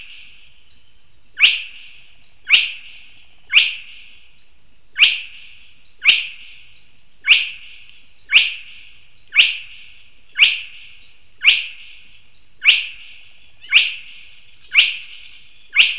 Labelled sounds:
Spotted Crake (Porzana porzana)
- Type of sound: song